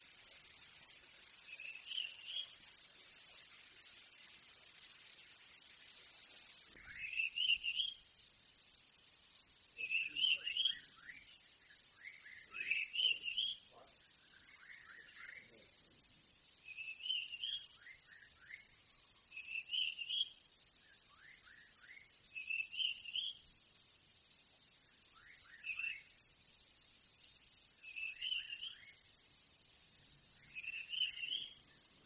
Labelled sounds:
Large Niltava (Niltava grandis)
- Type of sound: song
- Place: Fraser's Hill, Pahang, Malaysia
- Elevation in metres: 1200
- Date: 2015-03-17 16:00